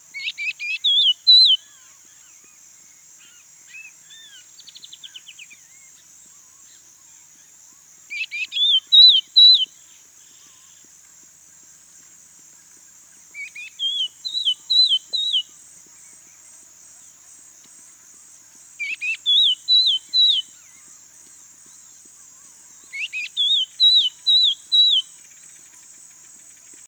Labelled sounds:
Masked Gnatcatcher (Polioptila dumicola)
- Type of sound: song